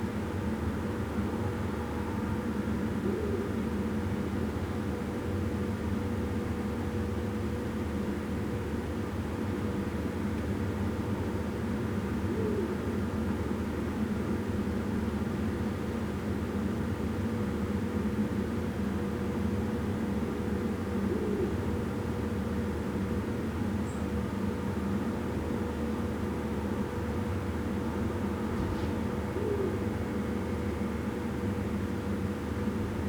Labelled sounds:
Eurasian Eagle-Owl (Bubo bubo)
- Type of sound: song